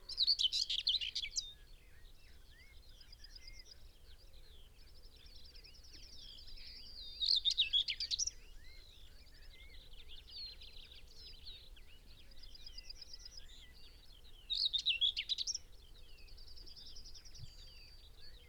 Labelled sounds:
Common Whitethroat (Curruca communis)
- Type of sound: song